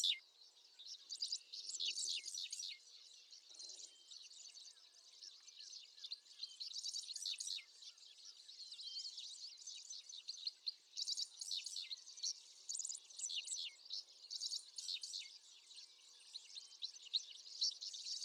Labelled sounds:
Dickcissel (Spiza americana)
- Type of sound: song